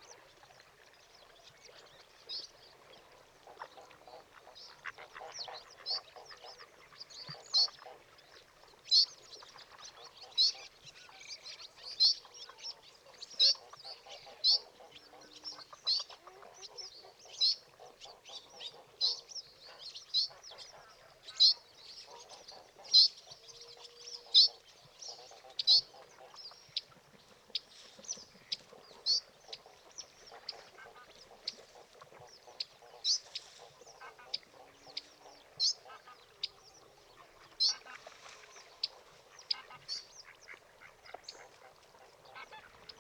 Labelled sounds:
Pallas's Reed Bunting (Emberiza pallasi)
- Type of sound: flight call
- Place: Durgun, Khovd, Mongolia
- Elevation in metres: 1200
- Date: 2022-09-03 09:00